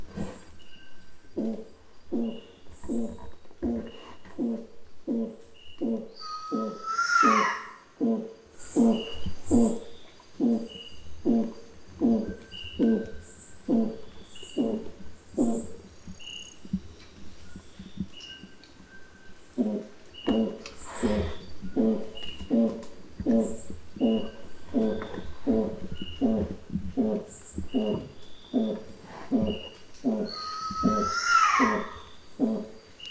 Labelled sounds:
Brown Wood Owl (Strix leptogrammica)
- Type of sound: call
- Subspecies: caligata
- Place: Ming Feng boardwalk trail at Jianfengling, Hainan Sheng, China
- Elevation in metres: 950
- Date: 2012-02-25 05:30